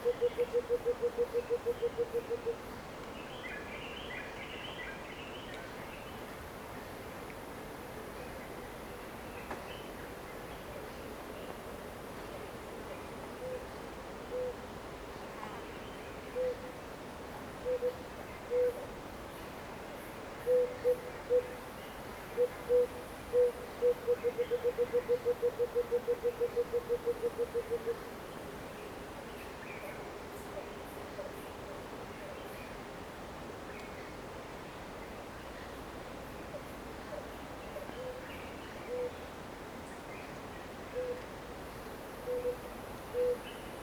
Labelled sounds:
Tambourine Dove (Turtur tympanistria)
- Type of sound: song